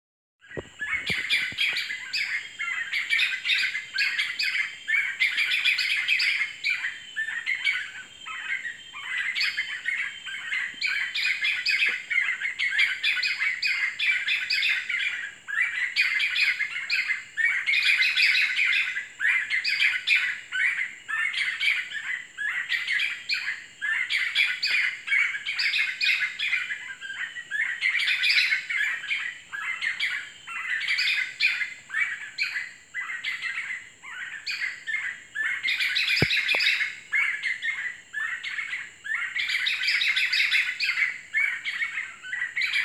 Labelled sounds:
White-fronted Nunbird (Monasa morphoeus)
- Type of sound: call, song
- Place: El Paujil ProAves reserve, Colombia
- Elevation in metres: 240
- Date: 2016-07-23 09:00